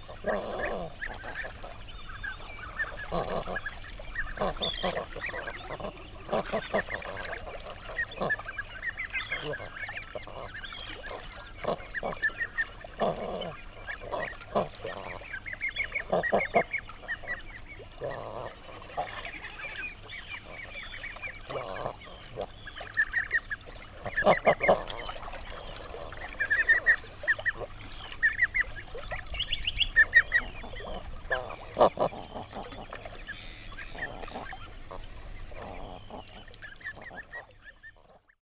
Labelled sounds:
Common Eider (Somateria mollissima)
- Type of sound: conversation with Ducklings